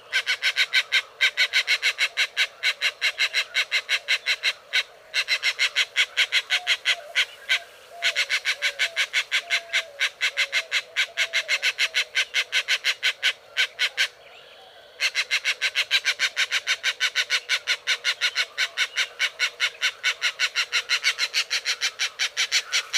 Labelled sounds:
Green Jay (Cyanocorax luxuosus)
- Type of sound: call